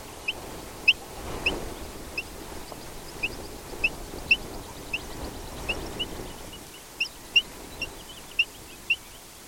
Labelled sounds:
Eurasian Dotterel (Charadrius morinellus)
- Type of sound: alarm call
- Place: Flatruet, Härjedalen, Jämtlands län, Sweden
- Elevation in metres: 950
- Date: 2018-06-16 10:00
- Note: SNR 36dB(ISO/ITU)